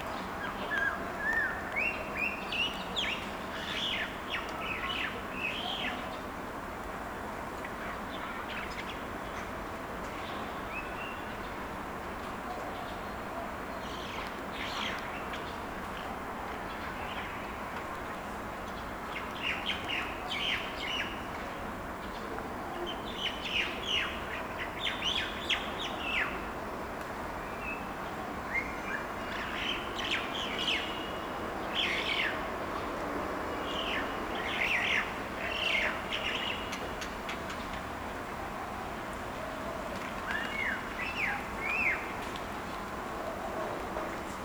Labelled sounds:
Crested Myna (Acridotheres cristatellus)